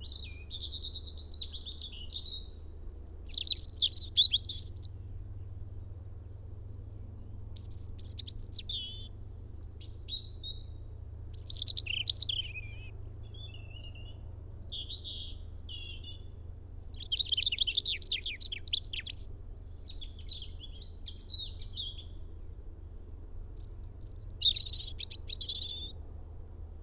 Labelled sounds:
European Robin (Erithacus rubecula)
- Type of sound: song